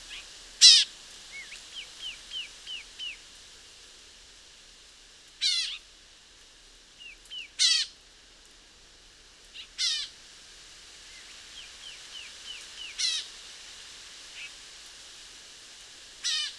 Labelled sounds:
Grey Catbird (Dumetella carolinensis)
- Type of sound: alarm call